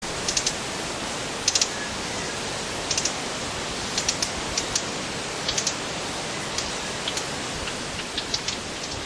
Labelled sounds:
Grey-breasted Wood Wren (Henicorhina leucophrys)
- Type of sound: call
- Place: Pillahuata, Manu Road, Peru
- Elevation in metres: 2410
- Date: 2006-04-27 10:45